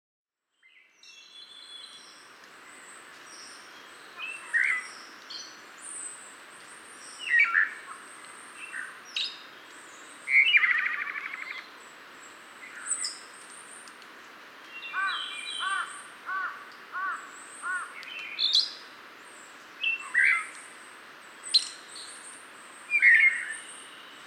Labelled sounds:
Amami Thrush (Zoothera major)
- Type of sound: song
- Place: Amami forest, south-east part of Amami, Japan
- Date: 2015-05-30 8:00